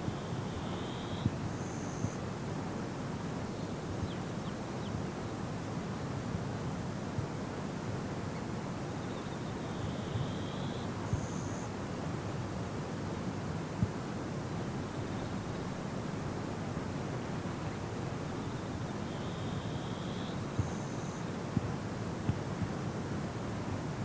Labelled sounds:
Plain-colored Seedeater (Catamenia inornata)
- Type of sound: song